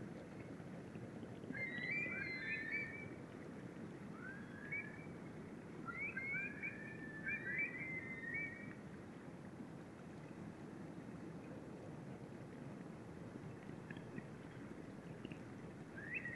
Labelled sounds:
Eurasian Curlew (Numenius arquata)
- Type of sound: nocturnal flight call